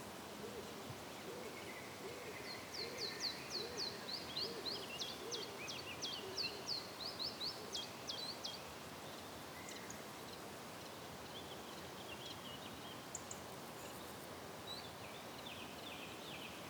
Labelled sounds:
Common Chiffchaff (Phylloscopus collybita)